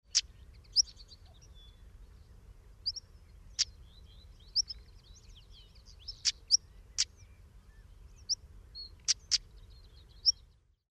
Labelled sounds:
European Stonechat (Saxicola rubicola)
- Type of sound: call
- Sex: male
- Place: Dalen 2, Båstad Municipality, Skåne län, Sweden
- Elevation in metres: 0
- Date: 2021-05-30 06:00
- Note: Probable breeding site with female and possible nest/young nearby